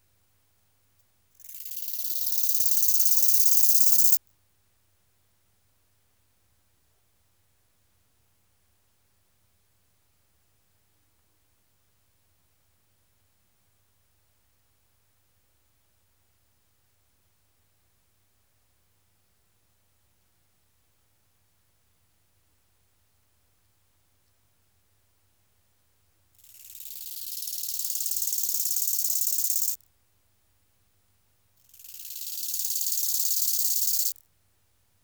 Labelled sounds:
Chorthippus biguttulus
- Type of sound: calling song